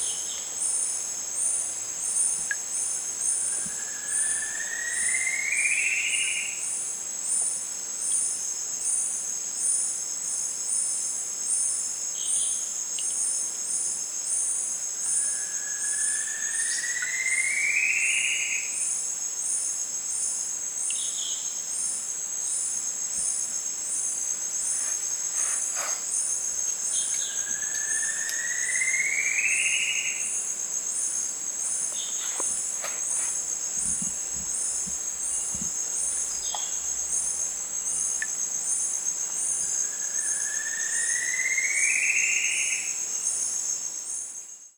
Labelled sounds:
Striped Woodcreeper (Xiphorhynchus obsoletus)
- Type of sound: song